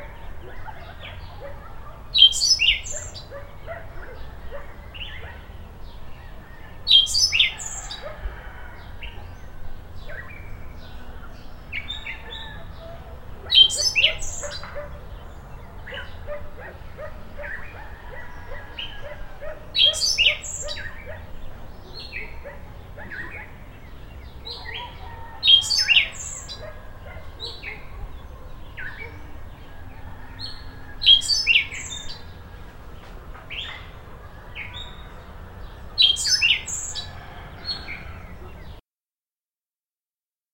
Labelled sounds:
Orange-billed Nightingale-Thrush (Catharus aurantiirostris)
- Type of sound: song